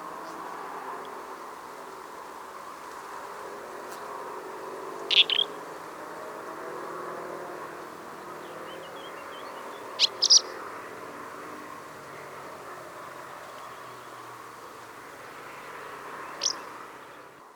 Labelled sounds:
Eastern Black-eared Wheatear (Oenanthe melanoleuca)